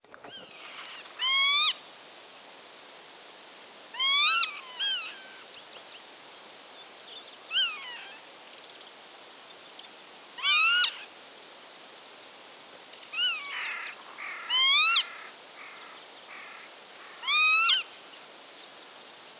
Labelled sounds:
Northern Lapwing (Vanellus vanellus)
- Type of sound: alarm call
- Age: adult
- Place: 乌尔旗汗东北(NE Wuerqihan), China
- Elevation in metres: 750
- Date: 2023-07-17 18:34
- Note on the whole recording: bird calling on muddy cow-trotted riverbank calling to my approach